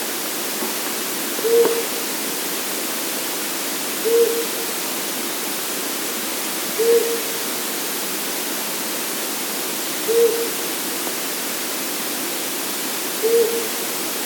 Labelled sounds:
Flammulated Owl (Psiloscops flammeolus)
- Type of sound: call
- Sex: male
- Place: Cedar Spring, San Gabriel Mountains, Los Angeles County, California, United States
- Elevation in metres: 2100
- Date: 2019-06-25 23:05
- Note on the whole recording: Recorded in open forest at a range of roughly 30 meters in an area with white fir, Jeffrey pine, sugar pine, and incense cedar. Spontaneous vocalizations. Equipment: Sony PCM-M10, a Sennheiser ME62, and a Telinga 22 inch parabola mounted on a tripod. Edits: trimmed and normalized to -3 dB